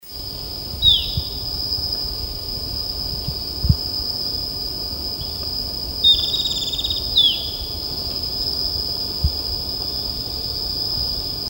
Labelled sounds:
Golden-faced Tyrannulet (Zimmerius chrysops)
- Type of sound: call
- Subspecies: chrysops
- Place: Morona-Santiago: w-slope Cord. de Cutucú, Ecuador
- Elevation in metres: 1405
- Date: 2002-08-14 17:15